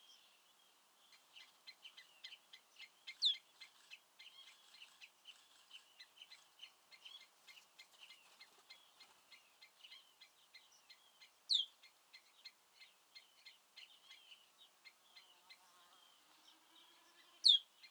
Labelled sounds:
Snow Bunting (Plectrophenax nivalis)
- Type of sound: alarm call, begging call, call, flight call, song
- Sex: female, male
- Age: juvenile
- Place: Flatey Island, Iceland
- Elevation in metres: 0
- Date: 2018-07-17 10:00